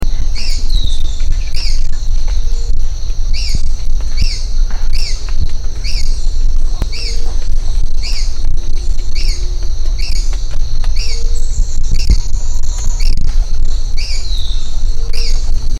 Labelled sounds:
White-whiskered Hermit (Phaethornis yaruqui)
- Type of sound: song
- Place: Finca Cuatro Rios, San Miguel de Los Bancos, Pichincha, Ecuador
- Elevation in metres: 700
- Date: 2008-07-19 8:30